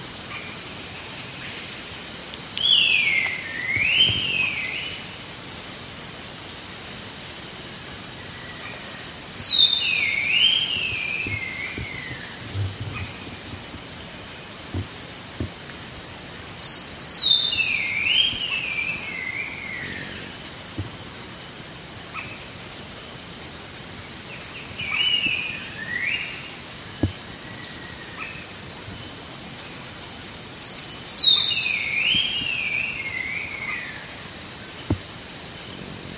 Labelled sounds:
Red-and-black Grosbeak (Periporphyrus erythromelas)
- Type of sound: song
- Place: South from Saut Mérignan, Gabaret Creek, Saint-Georges, French Guiana
- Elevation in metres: 40
- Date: 2016-03-19 10:30